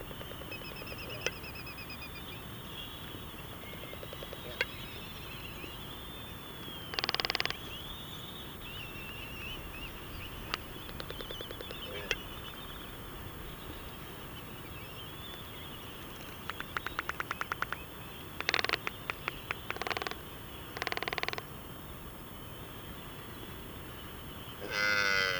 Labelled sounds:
Black-footed Albatross (Phoebastria nigripes)